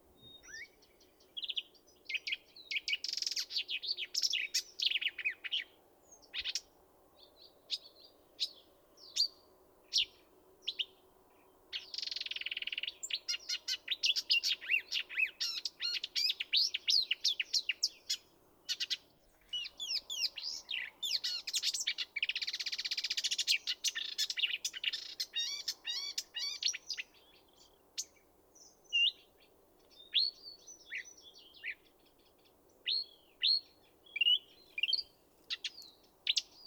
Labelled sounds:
Marsh Warbler (Acrocephalus palustris)
- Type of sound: song